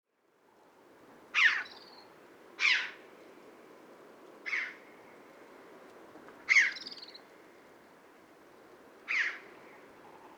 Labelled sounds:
Red-billed Chough (Pyrrhocorax pyrrhocorax)
- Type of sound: call
- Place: Khar Turan National Park (near Biyārjomand), Shahrud, Semnan, Iran
- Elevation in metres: 1100
- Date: 2017-04-19 18:32